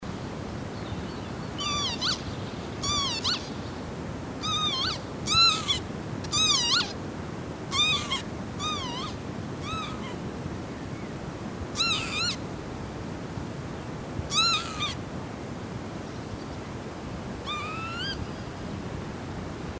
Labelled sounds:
Northern Lapwing (Vanellus vanellus)
- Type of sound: call
- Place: Fairyhill, Denmark
- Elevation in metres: 27
- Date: 1988-06-06
- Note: Tape ref. 2A_675-678